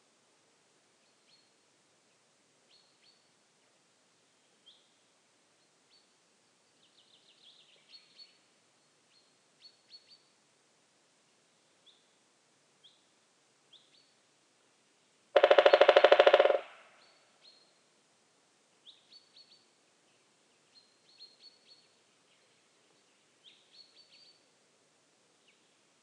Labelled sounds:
Eurasian Three-toed Woodpecker (Picoides tridactylus)
- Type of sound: drumming